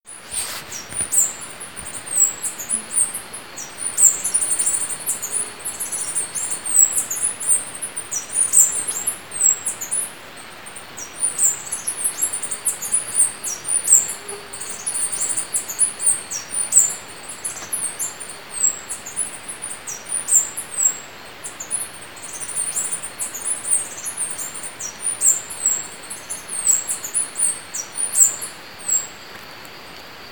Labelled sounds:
Sierra Nevada Brushfinch (Arremon basilicus)
- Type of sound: song
- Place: El Campano, above Minca, Santa Marta Mountains, Colombia
- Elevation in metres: 1300
- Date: 2017-12-02 09:00